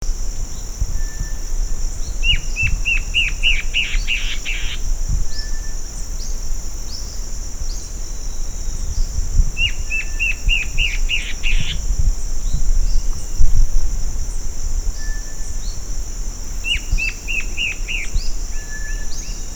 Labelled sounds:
Yellow-breasted Warbling Antbird (Hypocnemis subflava)
- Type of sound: song
- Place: Ramal Seringal Cachoeira, Xapuri, Acre, Brazil
- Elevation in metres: 260
- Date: 2013-06-22 07:30